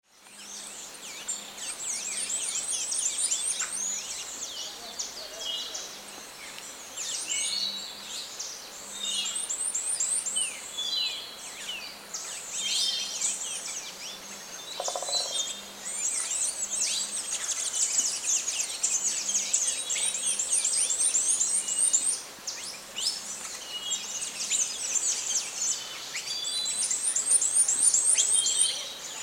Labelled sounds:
Fawn-breasted Tanager (Pipraeidea melanonota)
- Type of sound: song
- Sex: male
- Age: adult
- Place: Pereira, Risaralda, Colombia
- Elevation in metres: 2000
- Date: 2023-02-23 07:00